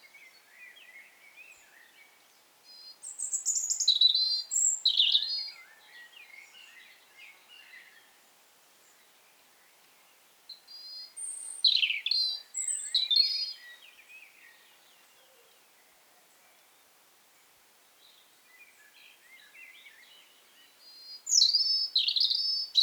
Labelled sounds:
European Robin (Erithacus rubecula)
- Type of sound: song